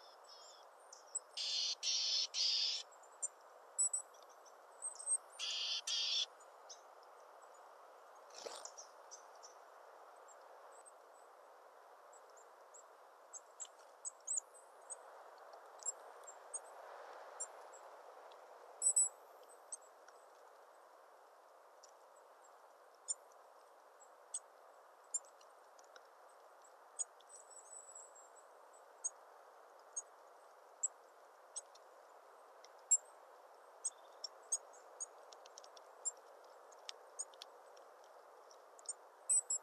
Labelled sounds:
Willow Tit (Poecile montanus)
- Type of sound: call